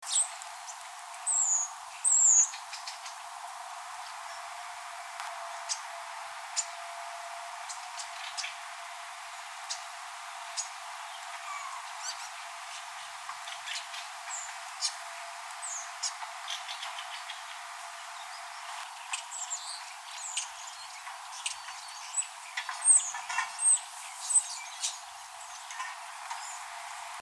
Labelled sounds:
Common Starling (Sturnus vulgaris)
- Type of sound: song, subsong
- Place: Laajakallio, Kirkkonummi, Uusimaa, Finland
- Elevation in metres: 30
- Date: 2015-10-07 15:13